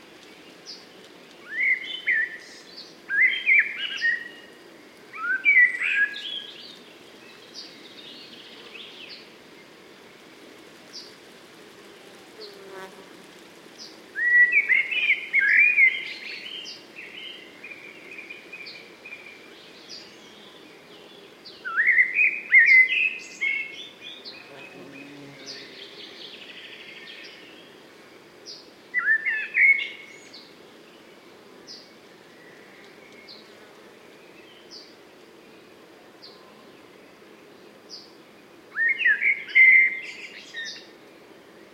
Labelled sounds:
Common Blackbird (Turdus merula)
- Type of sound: song